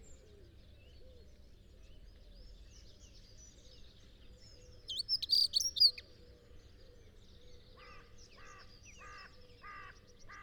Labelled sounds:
Dunnock (Prunella modularis)
- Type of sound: song